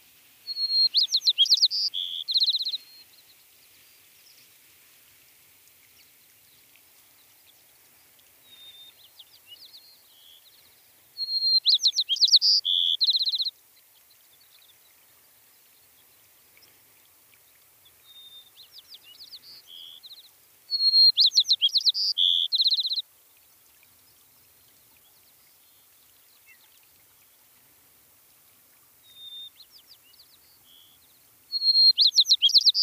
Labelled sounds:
White-crowned Sparrow (Zonotrichia leucophrys)
- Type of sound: song